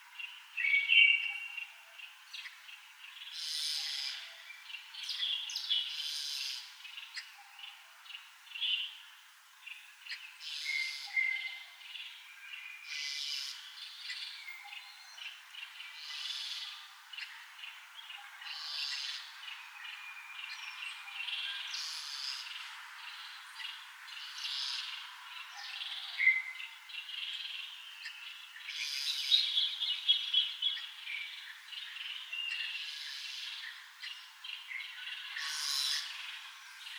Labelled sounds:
Red-billed Starling (Spodiopsar sericeus)
- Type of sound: call